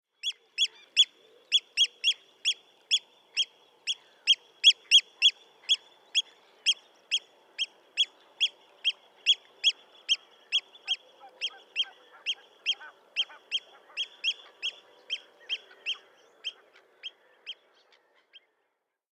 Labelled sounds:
Eurasian Oystercatcher (Haematopus ostralegus)
- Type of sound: alarm call
- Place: Koviken Gotland, Gotlands län, Sweden
- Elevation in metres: 0
- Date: 2018-07-11 05:01